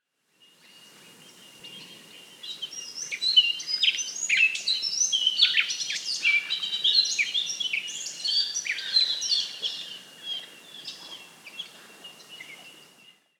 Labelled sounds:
Speckled Warbler (Pyrrholaemus sagittatus)
- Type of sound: song
- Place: Blue Mountains National Park South, New South Wales, Australia
- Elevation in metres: 500
- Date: 2015-05-21 07:00